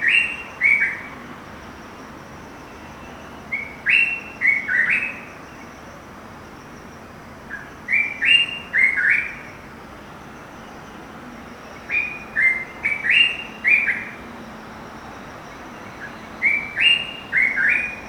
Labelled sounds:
Dark-capped Bulbul (Pycnonotus tricolor)
- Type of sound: song